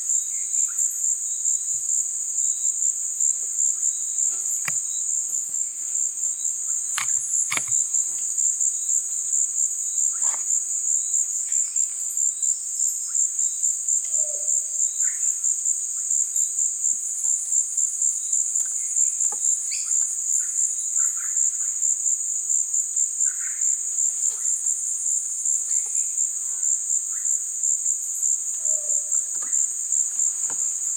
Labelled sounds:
Zigzag Heron (Zebrilus undulatus)
- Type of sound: song